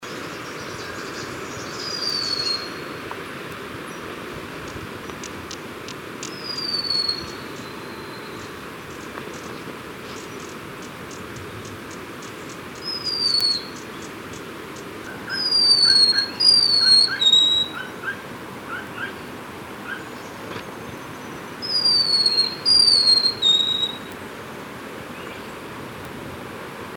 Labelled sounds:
Buff-breasted Mountain Tanager (Dubusia taeniata)
- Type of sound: song
- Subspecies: taeniata
- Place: Napo: pass of Cord. de los Guacamayos, Ecuador
- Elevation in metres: 2300
- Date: 1990-12-11 06:25